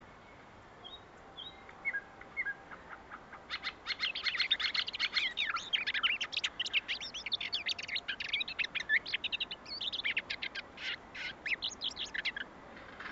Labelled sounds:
Lesser Whitethroat (Curruca curruca)
- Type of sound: song
- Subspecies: blythi
- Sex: male
- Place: Cheboksary, gorod Cheboksary, Chuvashia, Russian Federation
- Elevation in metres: 90
- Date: 2013-05-03 16:30